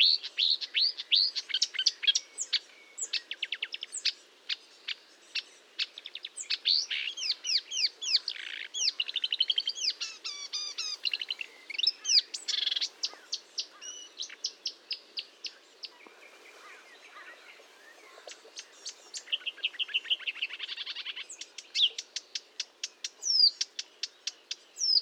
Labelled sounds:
Marsh Warbler (Acrocephalus palustris)
- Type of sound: song